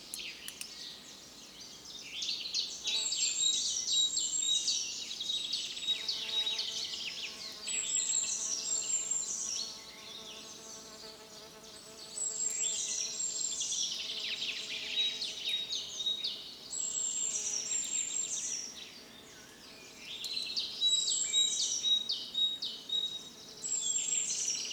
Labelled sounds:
Great Tit (Parus major)
- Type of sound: song